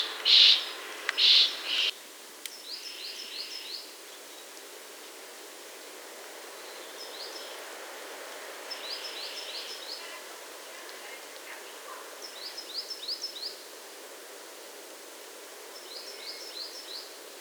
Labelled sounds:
Corsican Nuthatch (Sitta whiteheadi)
- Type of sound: alarm call, call
- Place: Quenza, Corse-du-Sud, Corse, France
- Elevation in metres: 1200
- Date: 2019-04-06 07:00